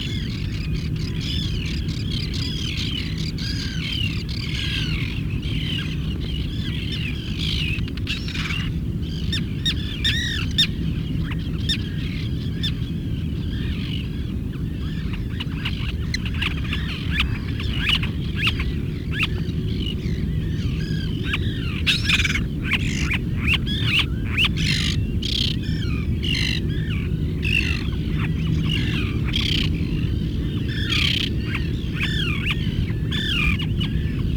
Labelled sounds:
Semipalmated Plover (Charadrius semipalmatus)
- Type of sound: call